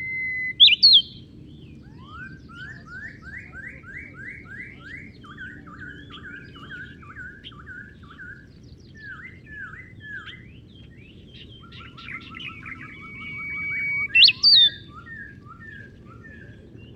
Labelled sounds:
Brown-flanked Bush Warbler (Horornis fortipes)
- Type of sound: song